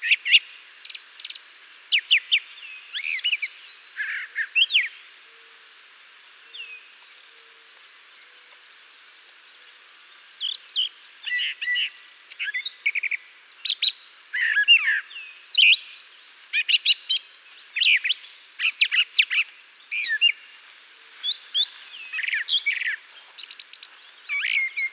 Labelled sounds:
Brown Thrasher (Toxostoma rufum)
- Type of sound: song